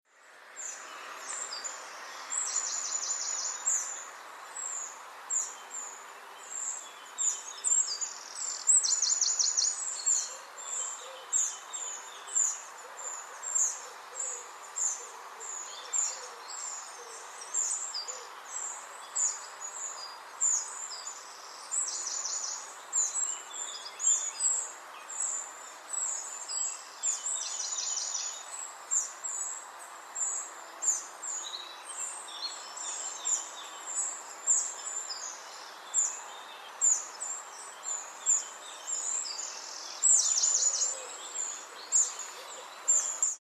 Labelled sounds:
Eurasian Wren (Troglodytes troglodytes)
- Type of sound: begging call
- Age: juvenile
- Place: Parque do Bom Jesus (near Braga), Braga, Braga, Portugal
- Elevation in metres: 400
- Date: 2020-05-25 9:39